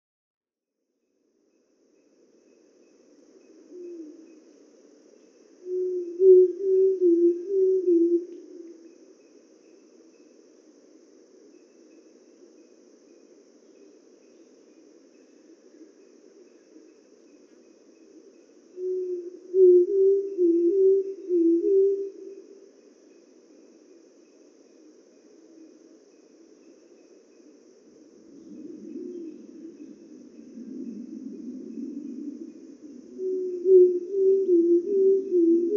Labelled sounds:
Green-billed Coucal (Centropus chlororhynchos)
- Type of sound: song
- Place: Kudawa area, Sri Lanka
- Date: 2016-03-29 15:00
- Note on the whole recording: Thunders in the background, heavily filtered